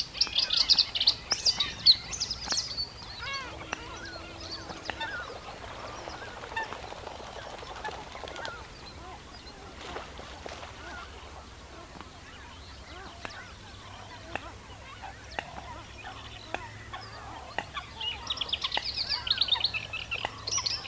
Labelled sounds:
Moustached Warbler (Acrocephalus melanopogon)
- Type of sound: song